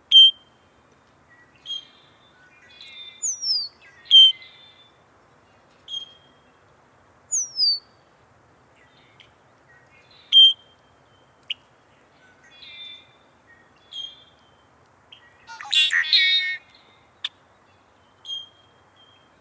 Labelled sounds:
Red-winged Blackbird (Agelaius phoeniceus)